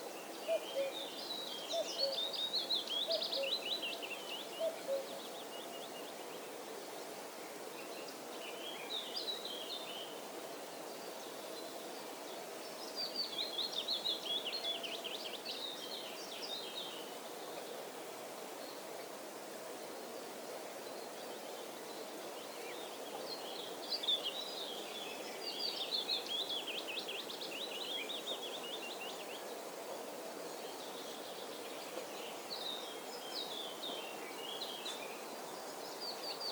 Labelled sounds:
Eurasian Blackcap (Sylvia atricapilla)